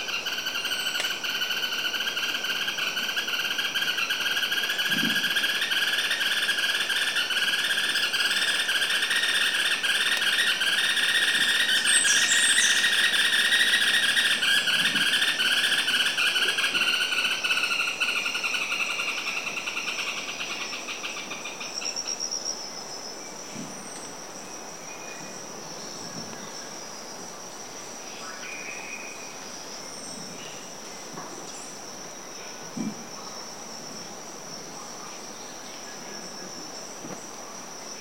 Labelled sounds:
Plain-brown Woodcreeper (Dendrocincla fuliginosa)
- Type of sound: song